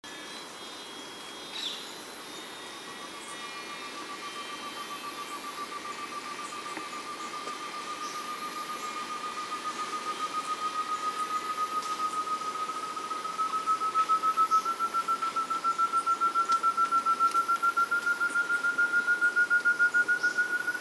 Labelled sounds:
Cryptic Antthrush (Chamaeza meruloides)
- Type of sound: song
- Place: Serra do Mar State Park. Santa Virgínia, Brazil
- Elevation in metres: 900
- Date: 2002-03-12 10:22
- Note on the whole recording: bamboo in montane forest